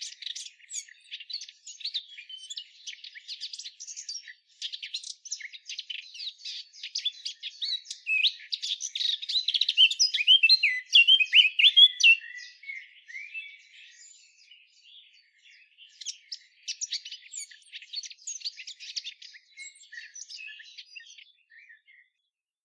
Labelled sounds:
Eurasian Blackcap (Sylvia atricapilla)
- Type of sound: song